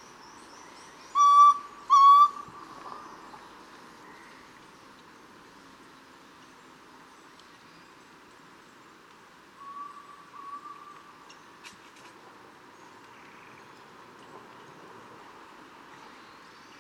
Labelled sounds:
White-throated Antpitta (Grallaria albigula)
- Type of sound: song